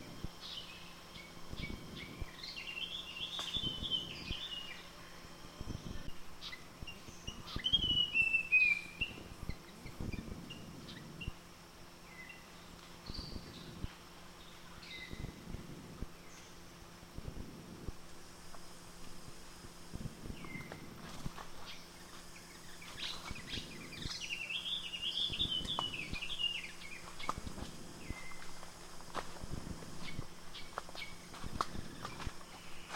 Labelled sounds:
Northern Fantail (Rhipidura rufiventris)